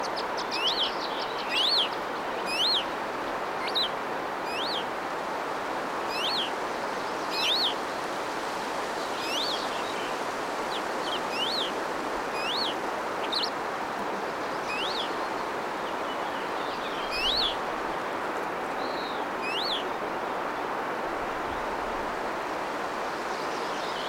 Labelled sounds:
Cassin's Finch (Haemorhous cassinii)
- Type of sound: begging call, song
- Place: Changing Canyon Trail, Elko County, Nevada, United States
- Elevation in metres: 2500
- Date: 2016-06-29 07:00